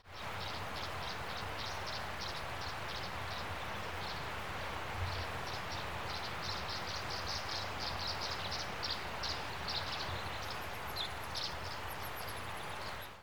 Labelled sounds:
Tree Swallow (Tachycineta bicolor)
- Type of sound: song
- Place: Estes Park, Larimer County, Colorado, United States
- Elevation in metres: 2500
- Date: 2016-05-30 07:14
- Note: Swallows were calling from an Aspen Tree cavity and branches above hole. I think the really high pitched calls are from a nestling inside of the cavity